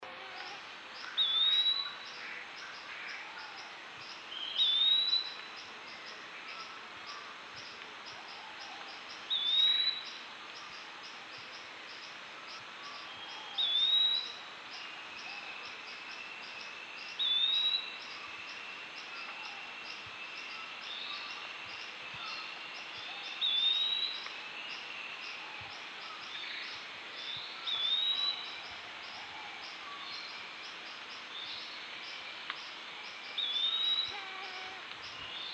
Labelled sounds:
Eastern Wood Pewee (Contopus virens)
- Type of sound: call
- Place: Rio Chandless, Parque Estadual Chandless, Manoel Urbano, Acre, Brazil
- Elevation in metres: 190
- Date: 2008-02-16 9:30
- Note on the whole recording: DCB 601-15